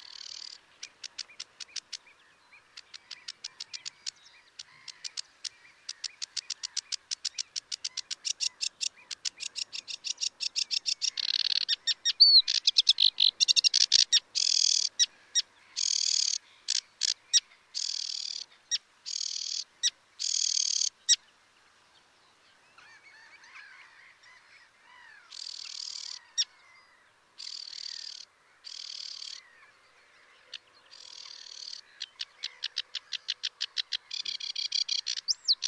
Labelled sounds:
Sedge Warbler (Acrocephalus schoenobaenus)
- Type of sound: song